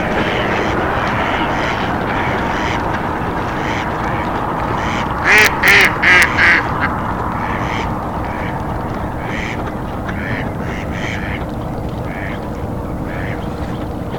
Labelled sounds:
Mallard (Anas platyrhynchos)
- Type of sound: call
- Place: Michigan, Belle Isle, United States
- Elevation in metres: 175
- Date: 2007-02-21
- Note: Score for loud quack of single female